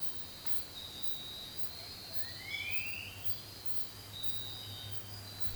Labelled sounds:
Highland Guan (Penelopina nigra)
- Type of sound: call
- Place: Finca Las Nubes, Alta Verapaz, Guatemala
- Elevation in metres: 900
- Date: 2016-05-14 04:00